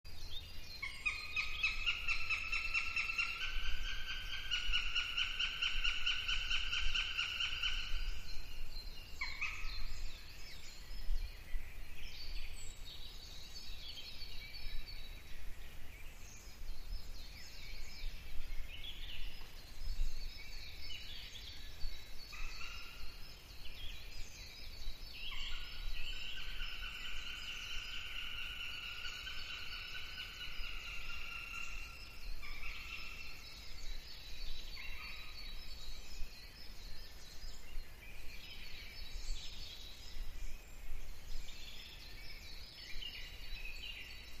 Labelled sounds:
Northern Goshawk (Accipiter gentilis)
- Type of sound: call, song
- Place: Kostelany, Kroměříž, Zlínský kraj, Czech Republic
- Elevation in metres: 380
- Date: 2022-03-26 05:08